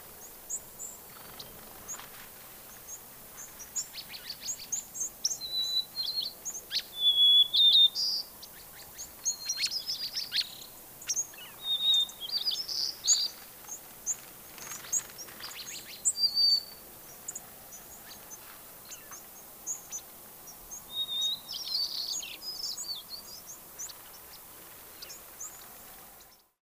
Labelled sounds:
White-crowned Sparrow (Zonotrichia leucophrys)